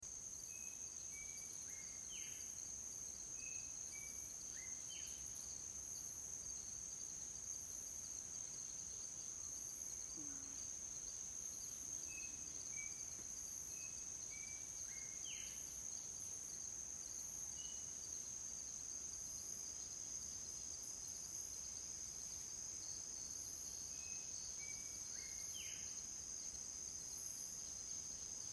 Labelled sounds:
Grey Whistler (Pachycephala simplex)
- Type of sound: dawn song
- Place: Kutini-Payamu (Iron Range) National Park (CYPAL) (near Lockhart), Cook Shire, Queensland, Australia
- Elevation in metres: 50
- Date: 2022-09-22 05:45